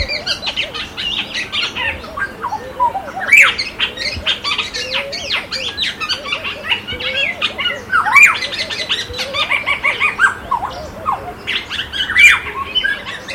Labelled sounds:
Black-headed Oriole (Oriolus larvatus)
- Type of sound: call
- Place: Grahamstown, Western District, Eastern Cape, South Africa
- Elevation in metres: 320
- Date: 2014-10-15 05:30
- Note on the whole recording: No modification. Males displaying for the female in a tall tree